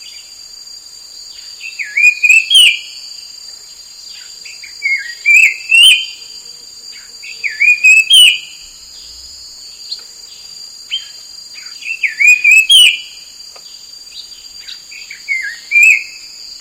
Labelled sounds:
White-chested Babbler (Pellorneum rostratum)
- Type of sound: song